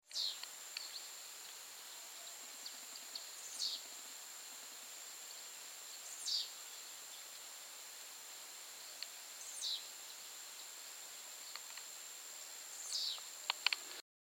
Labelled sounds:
Blue-black Grassquit (Volatinia jacarina)
- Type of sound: song
- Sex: male
- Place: Belo Oriente, Minas Gerais, Brazil
- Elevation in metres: 260
- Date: 2014-03-17 15:00